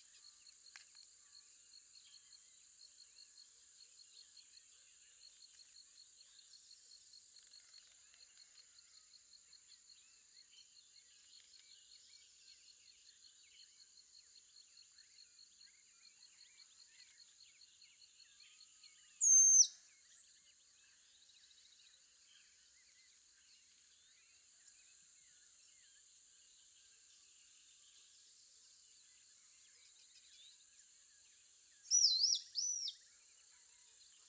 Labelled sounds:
Greenish Elaenia (Myiopagis viridicata)
- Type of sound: song